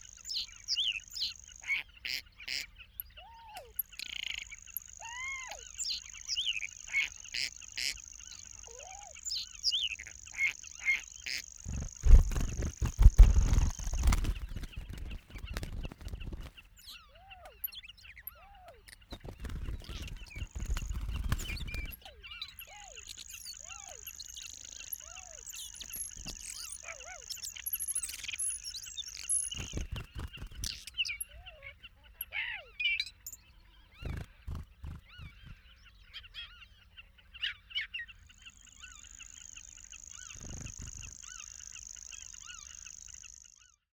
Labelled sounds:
Whinchat (Saxicola rubetra)